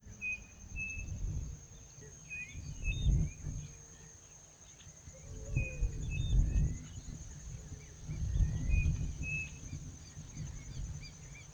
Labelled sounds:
Striped Cuckoo (Tapera naevia)
- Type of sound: aberrant, song
- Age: adult
- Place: Diamante, Entre Ríos, Argentina
- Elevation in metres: 10
- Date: 2018-10-14 18:30